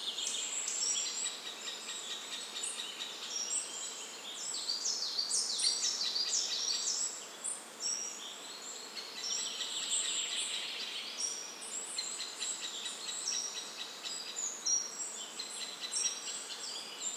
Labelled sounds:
Middle Spotted Woodpecker (Dendrocoptes medius)